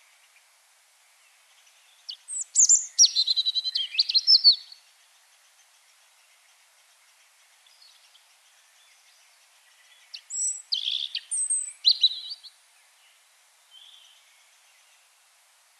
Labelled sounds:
European Robin (Erithacus rubecula)
- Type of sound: song